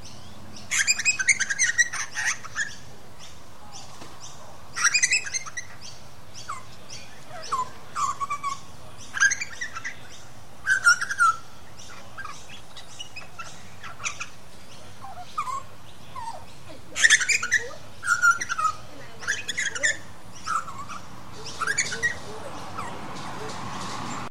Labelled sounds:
Grey Butcherbird (Cracticus torquatus)
- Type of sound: mimicry?